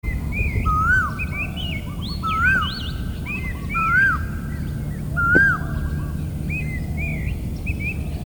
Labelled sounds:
Asian Koel (Eudynamys scolopaceus)
- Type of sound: song
- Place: Sabah (near Tuaran), Bahagian Pantai Barat, Sabah, Malaysia
- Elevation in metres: 10
- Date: 2017-02-02 08:00
- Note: Gear used Recorder: Zoom H5 Microphone: Zoom SSH6 Short Gun